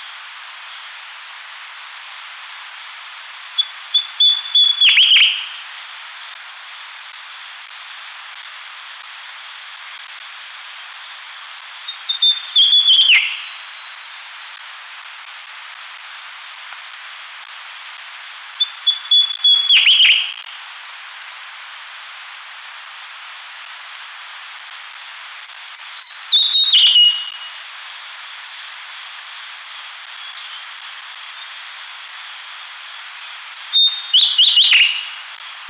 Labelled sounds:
Grey-bellied Tesia (Tesia cyaniventer)
- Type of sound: song